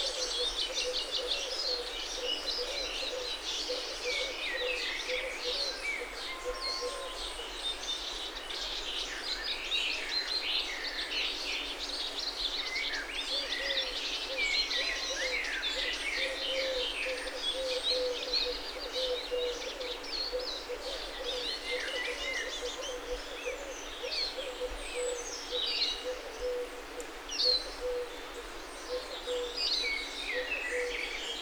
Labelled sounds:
Eurasian Collared Dove (Streptopelia decaocto)
- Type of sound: song